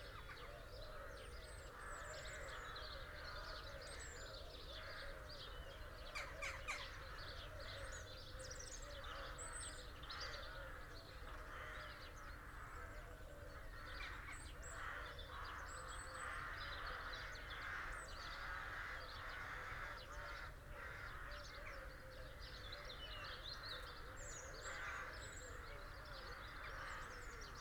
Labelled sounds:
Rook (Corvus frugilegus)